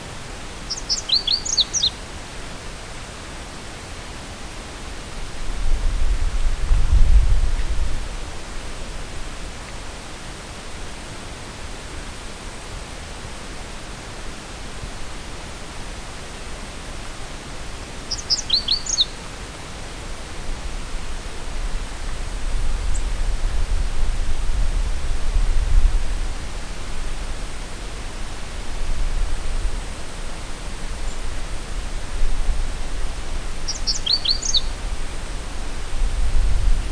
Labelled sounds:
Indigo Bunting (Passerina cyanea)
- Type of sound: song